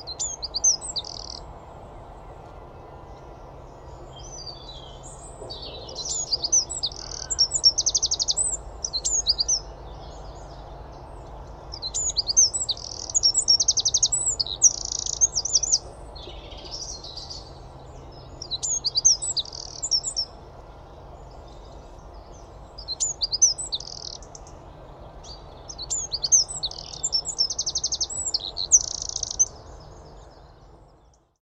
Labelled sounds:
Eurasian Wren (Troglodytes troglodytes)
- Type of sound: song